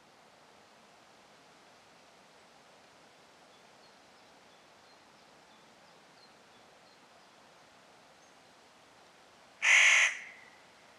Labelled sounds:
Spotted Nutcracker (Nucifraga caryocatactes)
- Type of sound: call